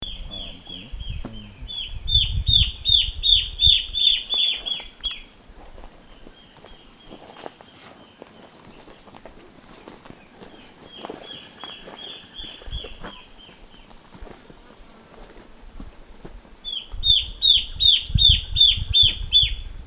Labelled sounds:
Slender Antbird (Rhopornis ardesiacus)
- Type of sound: canto
- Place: Mata da Antena, Boa Nova-BA, Bahia, Brazil
- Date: 2015-10-01 07:40
- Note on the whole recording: habitat:Mata Seca; recorder:Sony PCM-M10; microphone:Não; volume setting:5.; weather:Ensolarado